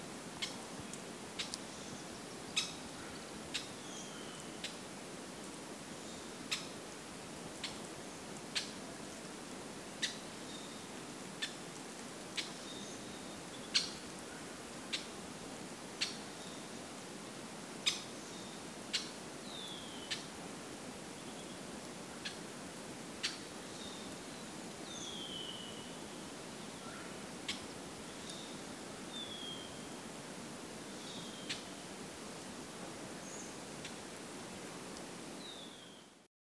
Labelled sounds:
Streaked Flycatcher (Myiodynastes maculatus)
- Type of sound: call